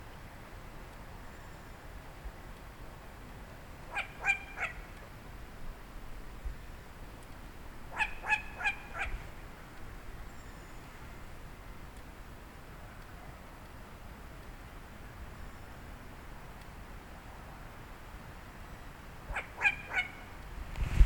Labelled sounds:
Long-eared Owl (Asio otus)
- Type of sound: alarm call, begging call, call
- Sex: female
- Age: adult, juvenile
- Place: Landkreis Vorpommern-Greifswald (near Neuenkirchen), Mecklenburg-Vorpommern, Germany
- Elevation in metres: 0
- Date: 2019-07-16 22:30
- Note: Female call with distant begging juv